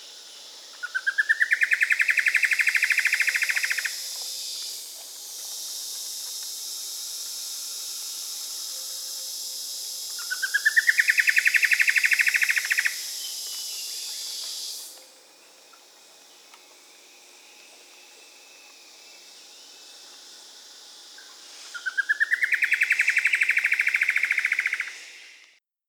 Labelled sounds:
Plumbeous Antbird (Myrmelastes hyperythrus)
- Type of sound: song